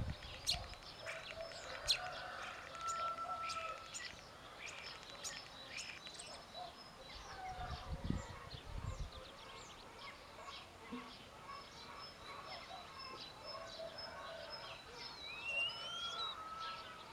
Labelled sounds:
Common Starling (Sturnus vulgaris)
- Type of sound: song